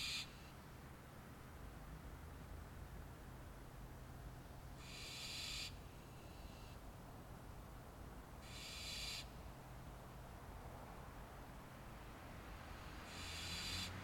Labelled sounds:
Western Barn Owl (Tyto alba)